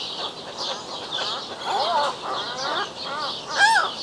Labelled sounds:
Mediterranean Gull (Ichthyaetus melanocephalus)
- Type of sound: call
- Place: cañada de los pájaros, puebla del río, sevilla, andalucía, Spain
- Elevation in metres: 0
- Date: 2018-05-27 14:00